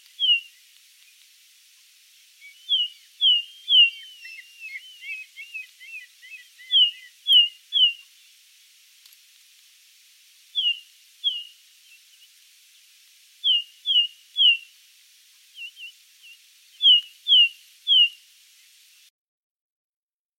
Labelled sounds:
Ring Ouzel (Turdus torquatus)
- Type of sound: song